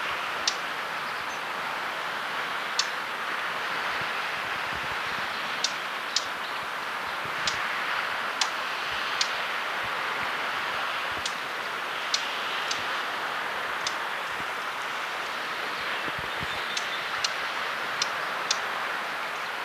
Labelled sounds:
Lesser Whitethroat (Curruca curruca)
- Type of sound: call